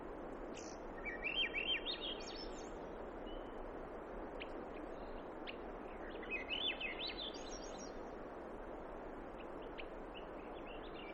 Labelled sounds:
Swainson's Thrush (Catharus ustulatus)
- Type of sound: song